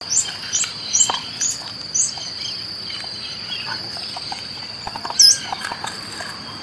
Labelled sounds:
Planalto Hermit (Phaethornis pretrei)
- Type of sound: song
- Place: Setor Samambaia, mata seca, perto da UFG-Agronomia, Goiânia-Goiás, Brazil
- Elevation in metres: 750
- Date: 2019-04-12 7:00